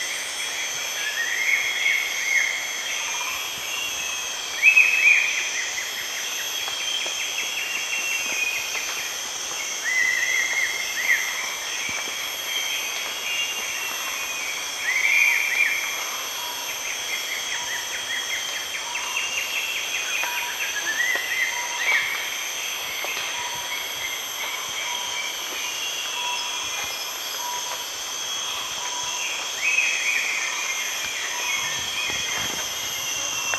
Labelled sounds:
Crested Serpent Eagle (Spilornis cheela)
- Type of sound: song
- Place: Ulu Temburong, Temburong, Brunei
- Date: 2021-06-03 10:16